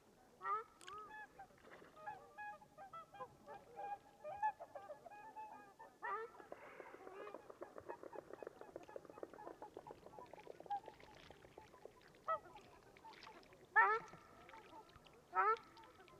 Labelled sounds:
Whooper Swan (Cygnus cygnus)
- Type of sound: song